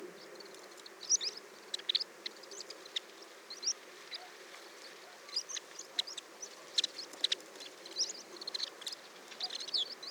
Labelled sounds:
Lapland Longspur (Calcarius lapponicus)
- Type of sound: call, flight call
- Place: Marck, Pas-de-Calais, Hauts-de-France, France
- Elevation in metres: 0
- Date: 2020-10-03 14:00